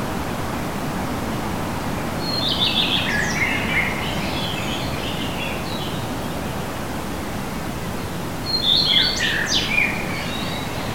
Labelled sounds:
Common Redstart (Phoenicurus phoenicurus)
- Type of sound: song